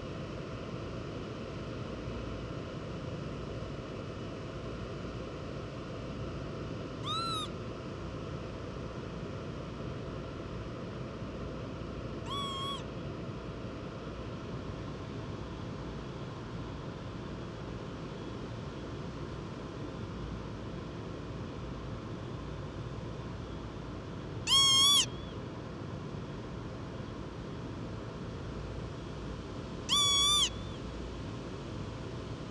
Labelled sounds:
Northern Lapwing (Vanellus vanellus)
- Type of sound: call